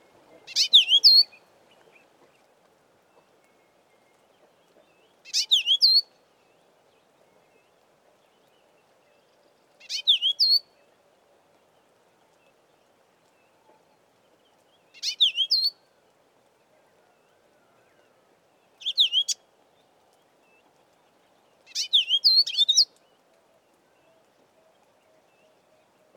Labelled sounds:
Yellow-fronted Canary (Crithagra mozambica)
- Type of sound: song
- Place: Makana Local Municipality (near KwaNdwanyana), Amatole, Eastern Cape, South Africa
- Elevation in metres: 130
- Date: 2022-04-02 11:00